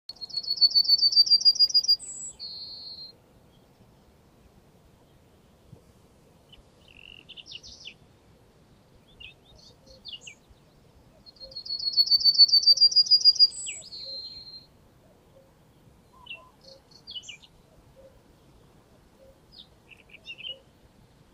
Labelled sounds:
Yellowhammer (Emberiza citrinella)
- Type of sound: song
- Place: Brandenburg (near Heidesee), Brandenburg, Germany
- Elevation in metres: 30
- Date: 2017-05-30 05:15